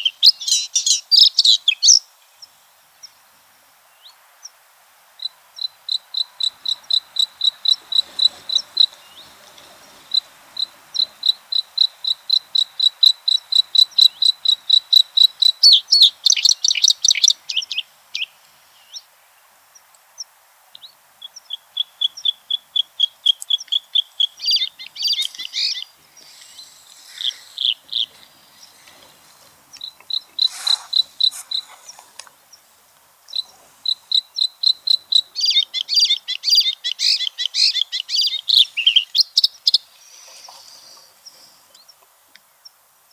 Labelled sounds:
Bluethroat (Luscinia svecica)
- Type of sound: song